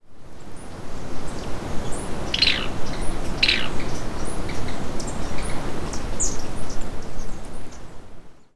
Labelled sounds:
Rufous-crowned Tody-Flycatcher (Poecilotriccus ruficeps)
- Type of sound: song
- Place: Reserva San Rafael, Vereda La Aguadita, Fusafasugá, Cundinamarca, Colombia
- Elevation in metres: 2000
- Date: 2015-05-09 13:37
- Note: Distance: 20 m to mic. ID accurancy: 100%. Habitat: Low dense shrubs in Secondary montane forest. Code: 150509_2401. TASCAM DR 100 MKII with internal mic